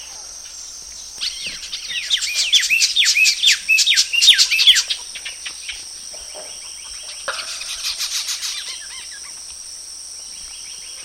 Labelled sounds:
Brown Tit-Babbler (Macronus striaticeps)
- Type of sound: call
- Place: PICOP, Bislig, Mindanao, Philippines
- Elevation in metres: 160
- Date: 2015-01-24 09:30